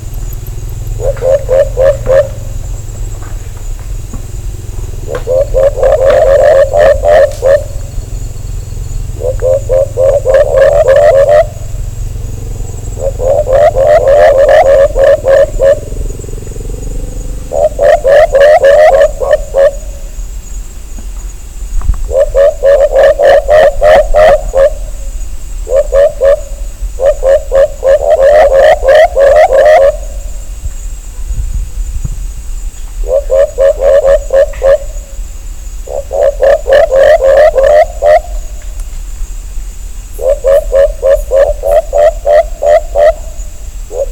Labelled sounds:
Alor Boobook (Ninox plesseni)
- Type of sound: song